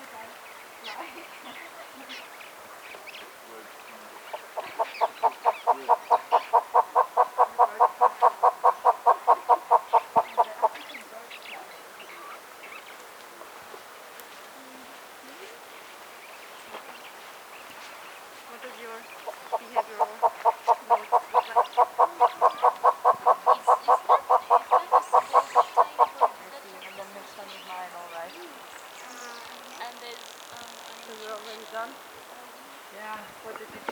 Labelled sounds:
Von der Decken's Hornbill (Tockus deckeni)
- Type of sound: song